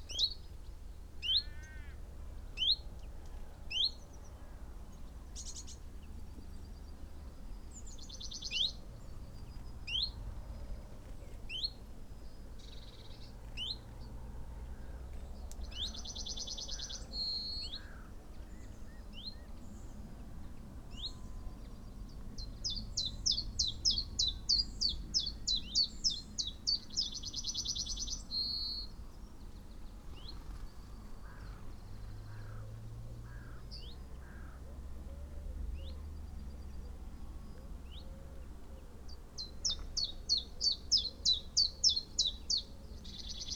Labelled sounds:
Common Chiffchaff (Phylloscopus collybita)